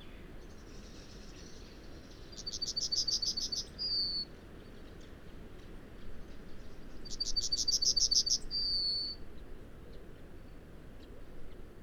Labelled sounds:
Yellowhammer (Emberiza citrinella)
- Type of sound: song